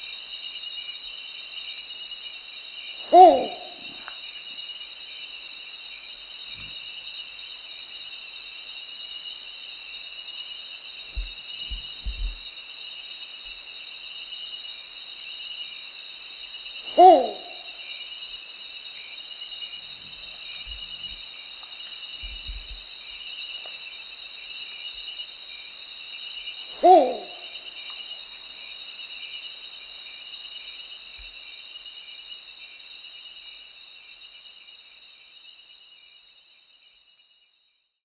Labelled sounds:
Black-banded Owl (Strix huhula)
- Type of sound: call